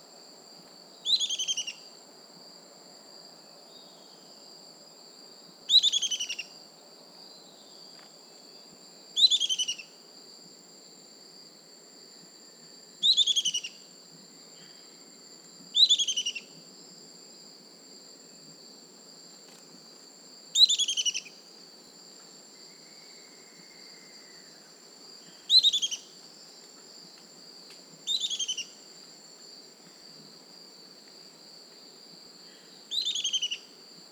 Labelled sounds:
Scaled Antbird (Drymophila squamata)
- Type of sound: call
- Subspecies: squamata
- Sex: male
- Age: adult
- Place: Porto Seguro, Bahia, Brazil
- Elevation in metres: 60
- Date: 2023-09-19 09:32